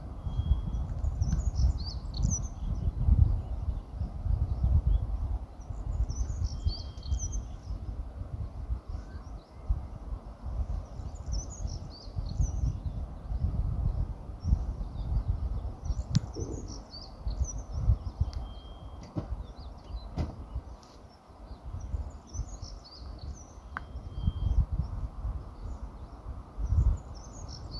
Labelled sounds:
White's Thrush (Zoothera aurea)
- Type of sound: song
- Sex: male
- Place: Ak-Su, Issyk-Kul Region, Kyrgyzstan
- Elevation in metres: 2700
- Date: 2021-06-30 06:28